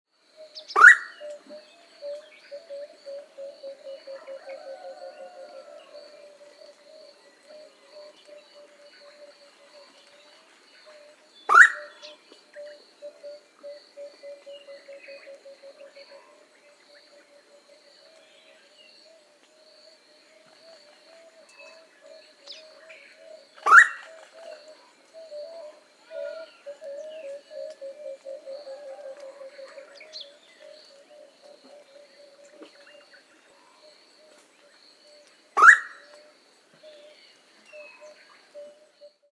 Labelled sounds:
African Pitta (Pitta angolensis)
- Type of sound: call, song
- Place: Gwabi River Lodge, Kafue River, Zambia
- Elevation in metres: 380
- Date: 2021-12-24